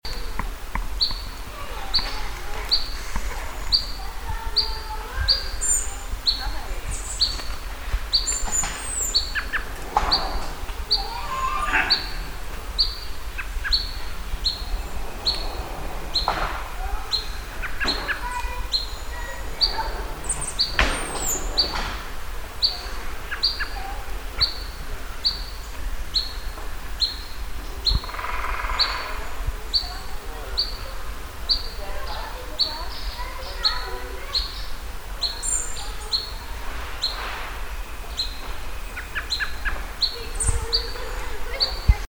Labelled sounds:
Hammond's Flycatcher (Empidonax hammondii)
- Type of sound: call
- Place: Caycuse campground, Cowichan Lake, Vancouver Island, BC, Canada
- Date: 2012-08-02 09:27